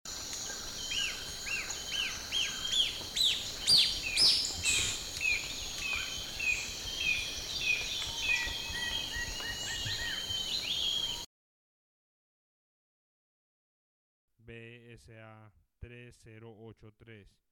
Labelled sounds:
Golden-headed Manakin (Ceratopipra erythrocephala)